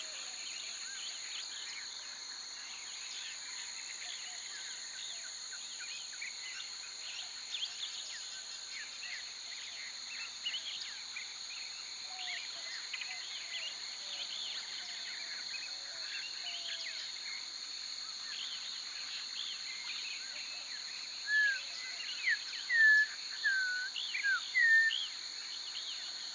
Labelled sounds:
Audubon's Oriole (Icterus graduacauda)